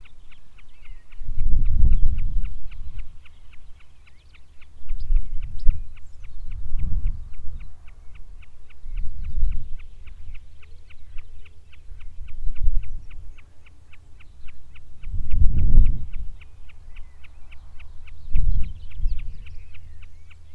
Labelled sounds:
Common Snipe (Gallinago gallinago)
- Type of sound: song
- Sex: male
- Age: adult
- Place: Escampadouro, Angra do Heroísmo, Azores, Portugal
- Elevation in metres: 500
- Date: 2022-06-03 10:34